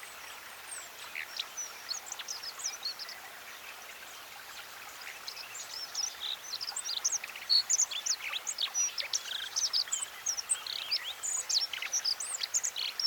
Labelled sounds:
Dunnock (Prunella modularis)
- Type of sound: subsong